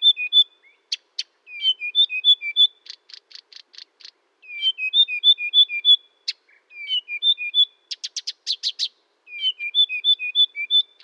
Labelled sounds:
Blyth's Reed Warbler (Acrocephalus dumetorum)
- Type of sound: song